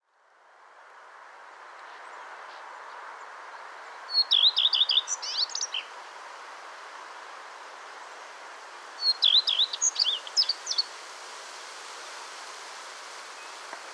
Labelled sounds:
Common Redstart (Phoenicurus phoenicurus)
- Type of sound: mimicry/imitation, song
- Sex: male
- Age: adult
- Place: Jakobsberg, Järfälla Municipality, Stockholm County, Sweden
- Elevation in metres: 30
- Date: 2022-05-14 12:00
- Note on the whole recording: Adult male in song on breeding territory on windy morning